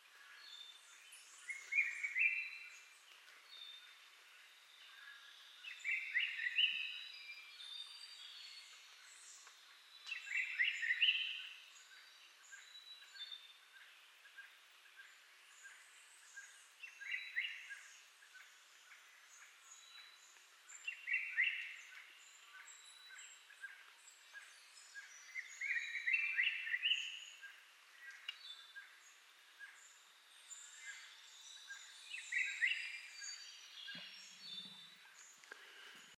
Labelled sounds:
Yellow Grosbeak (Pheucticus chrysopeplus)
- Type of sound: song